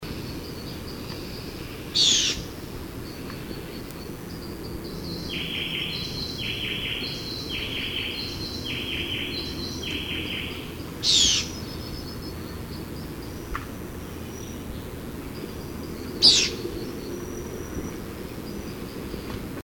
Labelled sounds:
Esmeraldas Antbird (Sipia nigricauda)
- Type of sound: call
- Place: El Oro: Reserva Buenaventura 9 km WNW Piñas, Ecuador
- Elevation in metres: 900
- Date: 1991-11-16